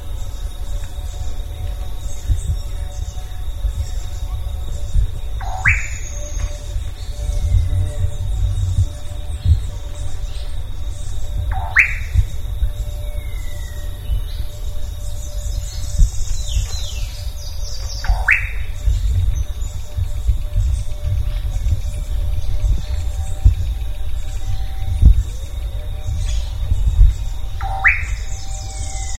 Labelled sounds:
Whiskered Wren (Pheugopedius mystacalis)
- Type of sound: song